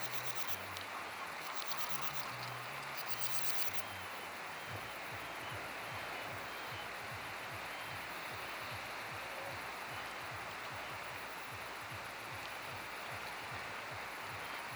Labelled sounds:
Dunlin (Calidris alpina)